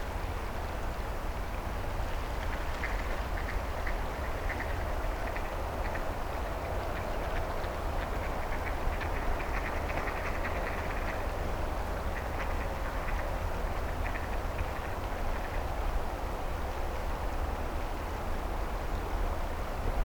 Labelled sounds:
Mallard (Anas platyrhynchos)
- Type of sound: call